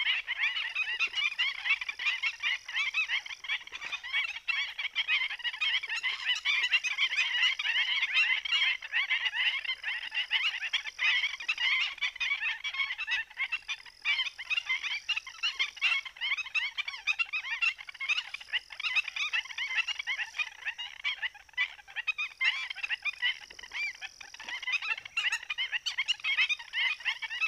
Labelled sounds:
Black-winged Stilt (Himantopus himantopus)